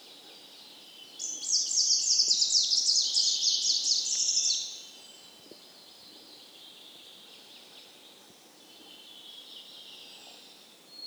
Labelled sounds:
Greenish Warbler (Phylloscopus trochiloides)
- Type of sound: song
- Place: Mirnoye, Turukhansky District, Krasnoyarsk Krai, Russian Federation
- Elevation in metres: 20
- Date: 2017-06-12 07:00